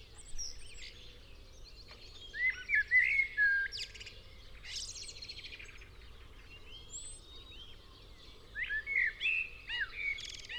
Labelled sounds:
Common Blackbird (Turdus merula)
- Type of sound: song